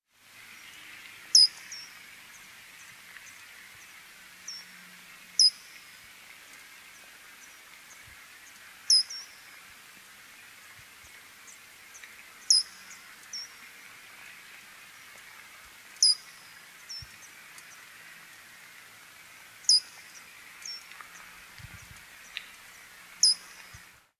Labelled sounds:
White-bearded Helmetcrest (Oxypogon lindenii)
- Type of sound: song
- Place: Pico El Aguila area, Merida, Venezuela
- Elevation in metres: 4000
- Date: 2007-08-09 09:00
- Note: ID certainty 100%. (Archiv. tape 511 side A track 31 seq. A)